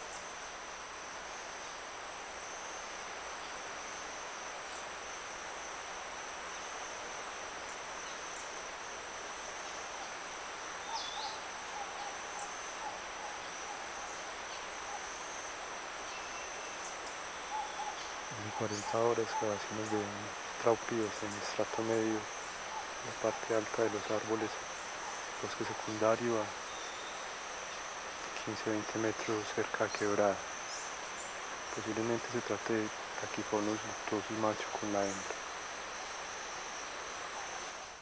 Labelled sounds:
White-shouldered Tanager (Loriotus luctuosus)
- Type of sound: call